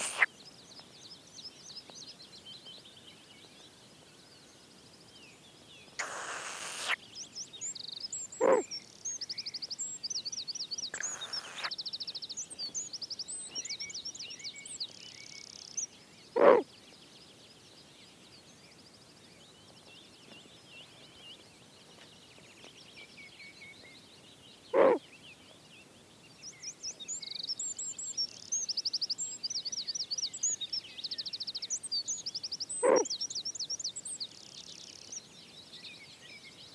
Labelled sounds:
Short-eared Owl (Asio flammeus)